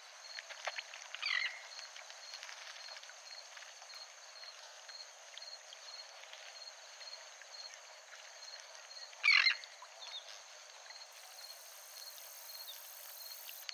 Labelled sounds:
Royal Tern (Thalasseus maximus)
- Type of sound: flight call